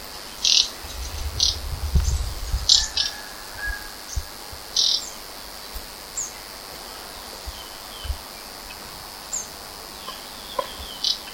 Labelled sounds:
Taiga Flycatcher (Ficedula albicilla)
- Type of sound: call
- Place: Nam Kading, Laos
- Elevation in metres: 500
- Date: 2015-02-02 16:00